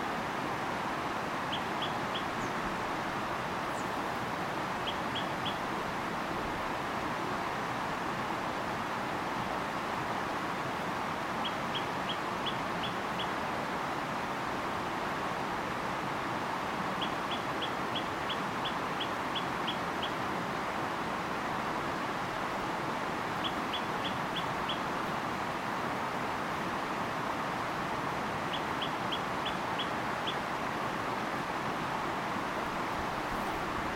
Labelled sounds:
Smoke-colored Pewee (Contopus fumigatus)
- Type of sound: song